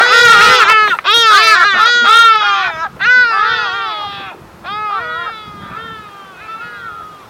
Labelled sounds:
Hadada Ibis (Bostrychia hagedash)
- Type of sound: call
- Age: adult
- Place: City of Matlosana, Southern DC, North West, South Africa
- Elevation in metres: 1400
- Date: 2020-08-10 09:30
- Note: Birds calling in flight